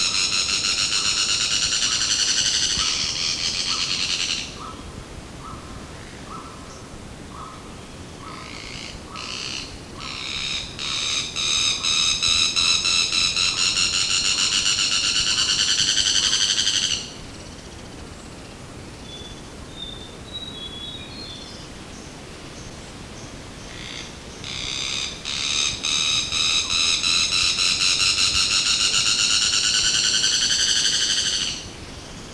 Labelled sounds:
Fire-tufted Barbet (Psilopogon pyrolophus)
- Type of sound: song